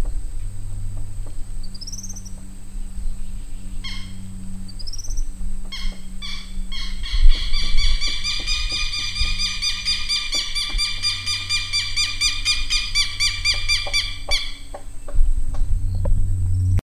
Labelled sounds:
Southern Lapwing (Vanellus chilensis)
- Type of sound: Song